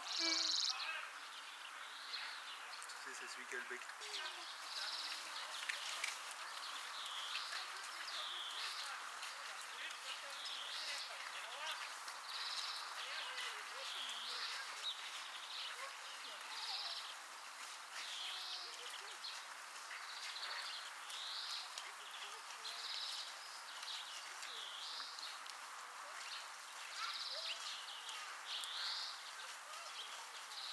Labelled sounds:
Common Redpoll (Acanthis flammea)